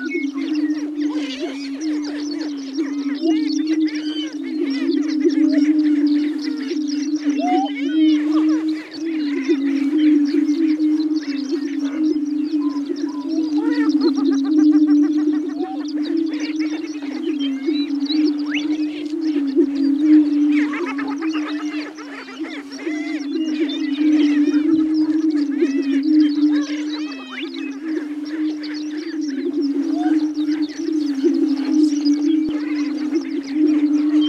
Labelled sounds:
Greater Prairie Chicken (Tympanuchus cupido)
- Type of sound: call